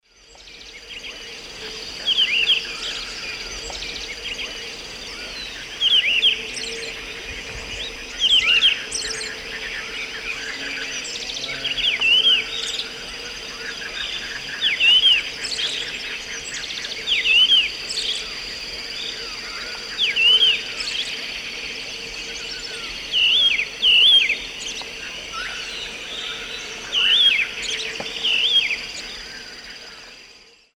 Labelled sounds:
Plumbeous-backed Thrush (Turdus reevei)
- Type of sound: song
- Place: Loja: Macará-Zapotillo road, Ecuador
- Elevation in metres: 425